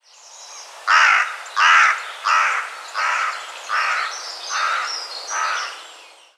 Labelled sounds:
Hooded Crow (Corvus cornix)
- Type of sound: flight call
- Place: Staupshaugen, Levanger, Nord-Trøndelag, Norway
- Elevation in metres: 20
- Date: 2015-05-14 08:00